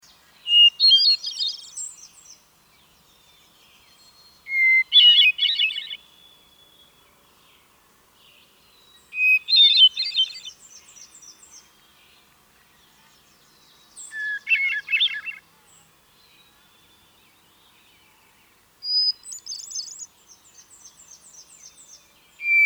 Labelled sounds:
Hermit Thrush (Catharus guttatus)
- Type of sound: song
- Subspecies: faxoni
- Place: Pondicherry Wildlife Refuge, Coos Co., New Hampshire, United States
- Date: 2010-05-25 06:20